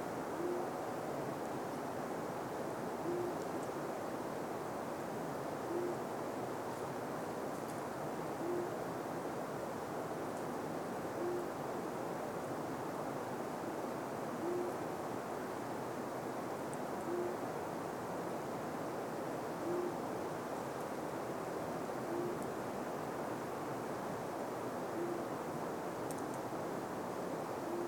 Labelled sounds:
Long-eared Owl (Asio otus)
- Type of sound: song